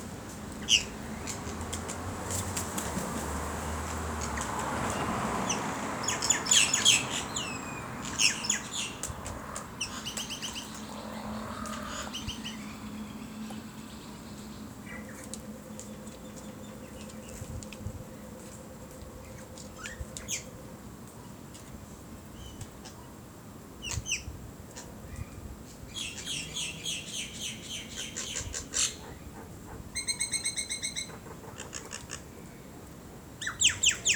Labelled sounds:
Common Myna (Acridotheres tristis)
- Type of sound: song